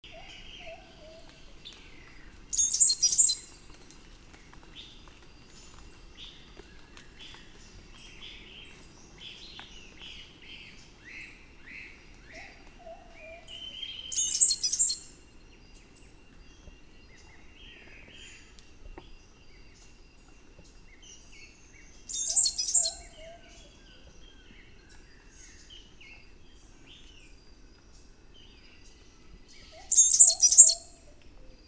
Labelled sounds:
Sooty Grassquit (Asemospiza fuliginosa)
- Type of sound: song
- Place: Boa Nova wet forest, Bahia, Brazil
- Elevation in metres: 800
- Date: 2002-07-24 06:29
- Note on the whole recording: Wet forest - natural song of bird in bamboo-covered tree, c.15 m above mic